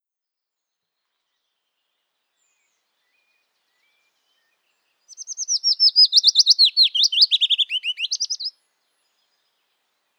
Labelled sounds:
Willow Warbler (Phylloscopus trochilus)
- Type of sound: song
- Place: Mustanina, Narva-Jõesuu City, Ida-Viru maakond, Estonia
- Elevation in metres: 50
- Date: 2021-05-25 10:30